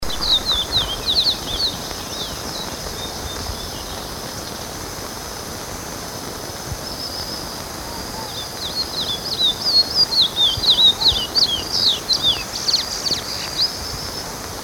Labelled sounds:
Thick-billed Seed Finch (Sporophila funerea)
- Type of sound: song
- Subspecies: aethiops
- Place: Esmeraldas: 7 km WNW Lita, Ecuador
- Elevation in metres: 750
- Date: 1999-03-03